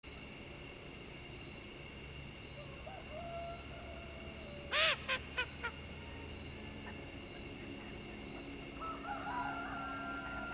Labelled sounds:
Blue-winged Teal (Spatula discors)
- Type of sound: call
- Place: Chomes, Puntarenas, Costa Rica
- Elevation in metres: 0
- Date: 2017-01-23 05:00